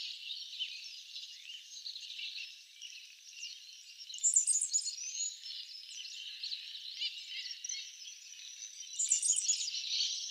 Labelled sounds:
Dull-colored Grassquit (Asemospiza obscura)
- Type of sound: song